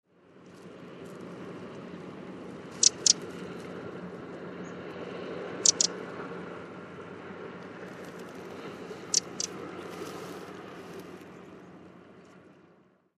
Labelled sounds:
Eurasian Wren (Troglodytes troglodytes)
- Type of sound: call
- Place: Heligoland, Germany
- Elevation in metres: 15
- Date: 2009-10-10 9:00